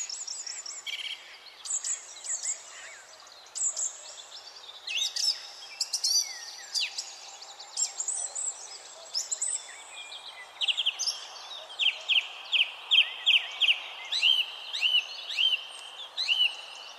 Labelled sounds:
Song Thrush (Turdus philomelos)
- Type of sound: song